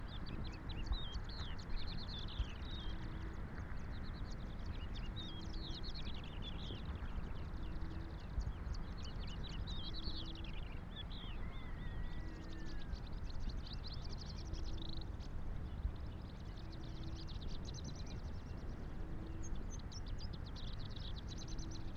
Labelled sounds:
Common Buttonquail (Turnix sylvaticus)
- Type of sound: call
- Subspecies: lepurana
- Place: Al Husayni, Sabyaa, Jazan, Saudi Arabia
- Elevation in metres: 60
- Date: 2021-05-15 07:00